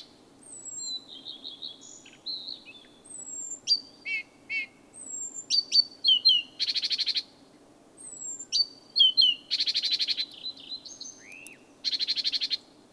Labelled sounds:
Blyth's Reed Warbler (Acrocephalus dumetorum)